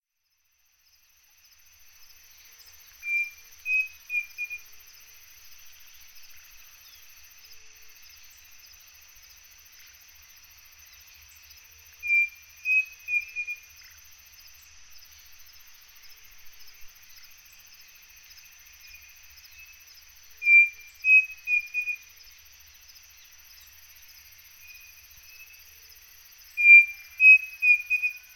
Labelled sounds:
Pavonine Cuckoo (Dromococcyx pavoninus)
- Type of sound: song
- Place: Fagundes Varela, Rio Grande do Sul, Brazil
- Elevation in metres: 500
- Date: 2019-09-15 18:00